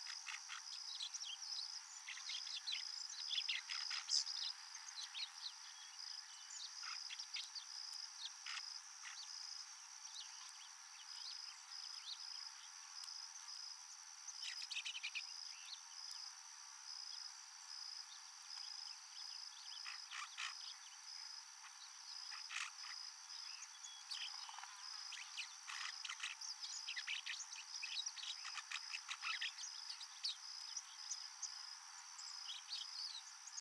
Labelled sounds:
Lark Sparrow (Chondestes grammacus)
- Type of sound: song